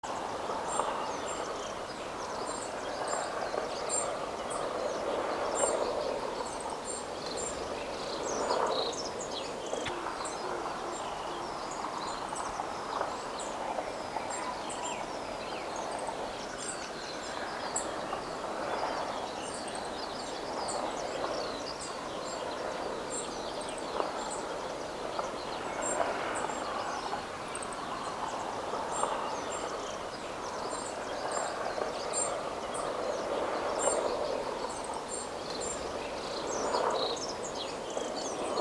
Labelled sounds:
Asian Brown Flycatcher (Muscicapa dauurica)
- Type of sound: call
- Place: Mikhaylovskiy rayon, Primorskiy kray, Russian Federation
- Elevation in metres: 260
- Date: 2015-04-28 10:00